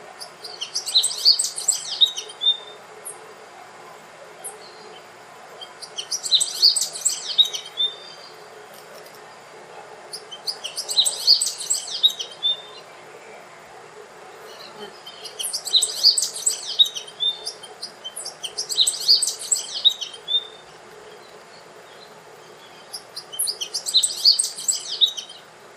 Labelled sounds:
Purple-throated Euphonia (Euphonia chlorotica)
- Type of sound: song